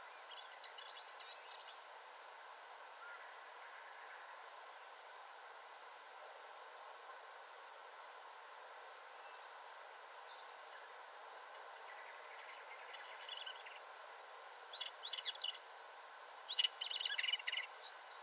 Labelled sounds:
Northern Wheatear (Oenanthe oenanthe)
- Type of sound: song